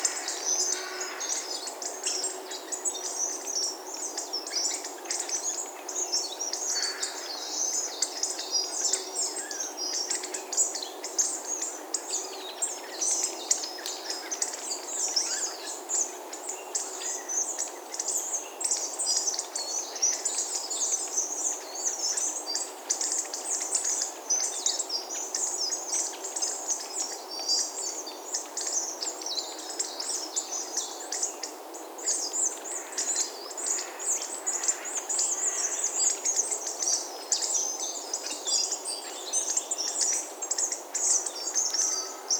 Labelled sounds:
Hawfinch (Coccothraustes coccothraustes)
- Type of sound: call, song
- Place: Oberried Schlins - Bludesch, Walgau, Vorarlberg, Austria
- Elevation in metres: 600
- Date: 2021-02-15 09:15
- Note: beech forest mixed with other trees